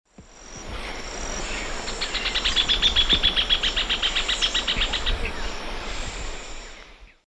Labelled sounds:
Lesser Hornero (Furnarius minor)
- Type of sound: song
- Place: Orellana: river island at Añangu, Ecuador
- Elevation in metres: 220